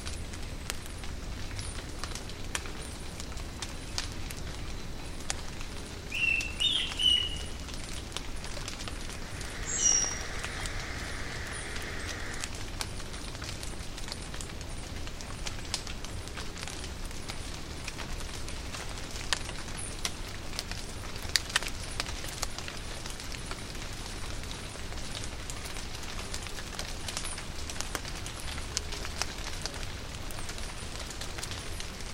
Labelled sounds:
Cundinamarca Antpitta (Grallaria kaestneri)
- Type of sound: song